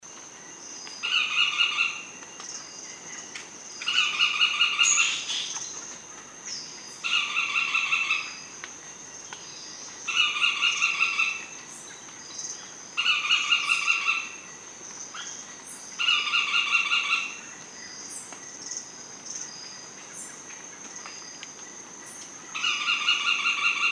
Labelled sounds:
White-eyed Foliage-gleaner (Automolus leucophthalmus)
- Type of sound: song
- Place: Camamu, BA. Near Orojó, Brazil
- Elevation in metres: 160
- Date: 1999-05-03 06:05